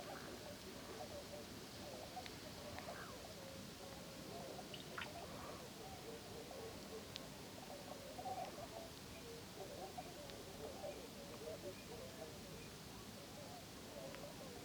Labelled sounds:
Tundra Swan (Cygnus columbianus)
- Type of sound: song